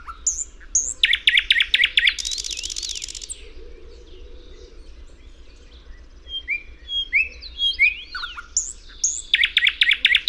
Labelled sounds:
Thrush Nightingale (Luscinia luscinia)
- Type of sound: song